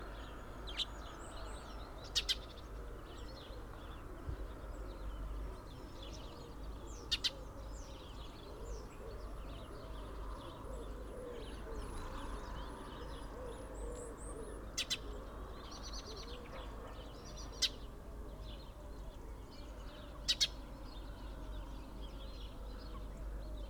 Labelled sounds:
Eurasian Tree Sparrow (Passer montanus)
- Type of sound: call
- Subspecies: montanus
- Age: adult
- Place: Ryedale District, (near Helperthorpe), North Yorkshire, England, United Kingdom
- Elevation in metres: 80
- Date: 2021-01-24 08:11
- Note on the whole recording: Tree sparrow call ... dpa 460s clipped to twigs to Zoom H5 ... taken from extended recording ... background noise